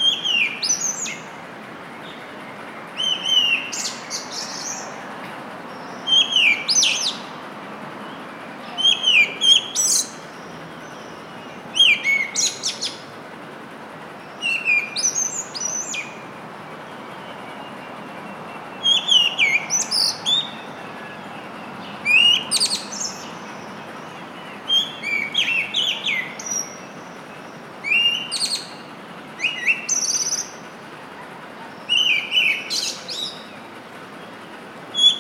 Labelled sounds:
Great Thrush (Turdus fuscater)
- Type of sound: song